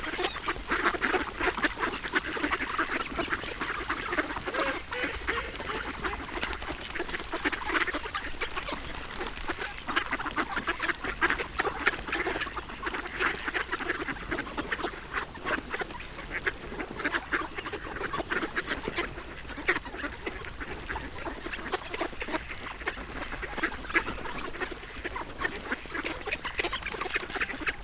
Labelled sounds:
Mallard (Anas platyrhynchos)
- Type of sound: call